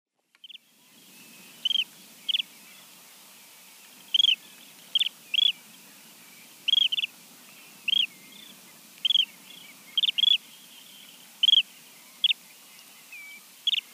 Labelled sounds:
Lesser Sand Plover (Charadrius mongolus)
- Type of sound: call
- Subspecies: pamirensis
- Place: Barr al Hikman, Oman
- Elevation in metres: 0
- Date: 2012-11-17 16:00
- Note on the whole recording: Territorial calls of two birds (pair?)